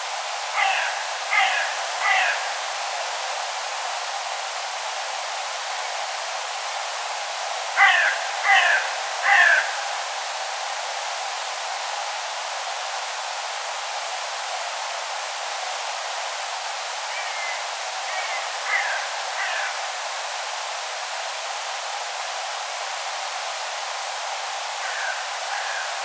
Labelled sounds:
Carrion Crow (Corvus corone)
- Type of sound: call
- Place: Siebentischwald, Augsburg, Bavarian Swabia, Bavaria, Germany
- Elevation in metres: 500
- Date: 2015-12-06 16:30
- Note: - in mixed forest >> sound was trapped